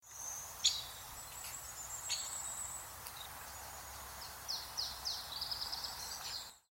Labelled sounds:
Great Spotted Woodpecker (Dendrocopos major)
- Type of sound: call
- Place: Estuário do Âncora, Caminha, Viana do Castelo, Portugal
- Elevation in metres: 0
- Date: 2022-03-26 11:13